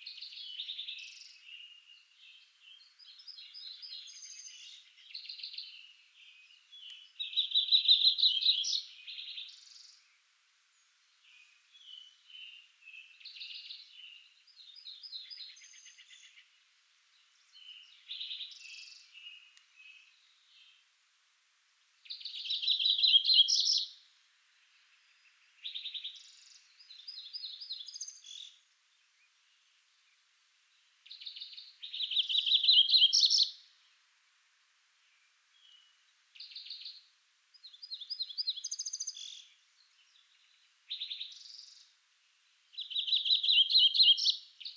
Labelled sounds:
Audubon's Warbler (Setophaga auduboni)
- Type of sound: song